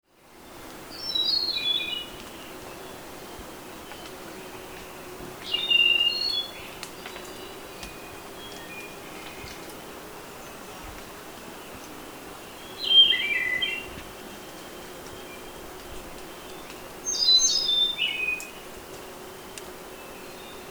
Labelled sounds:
Ruddy-capped Nightingale-Thrush (Catharus frantzii)
- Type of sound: song
- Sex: male
- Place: Cusuco National Park, Honduras
- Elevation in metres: 2000
- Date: 2016-07-05 10:00